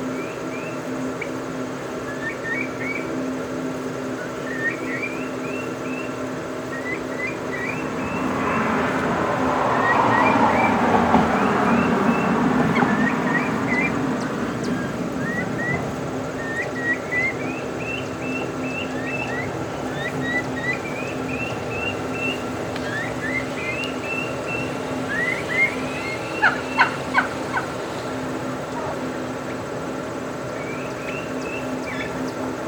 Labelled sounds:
Wild Turkey (Meleagris gallopavo)